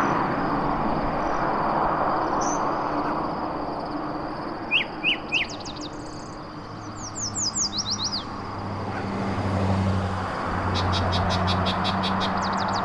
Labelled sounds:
Yellow-breasted Chat (Icteria virens)
- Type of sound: song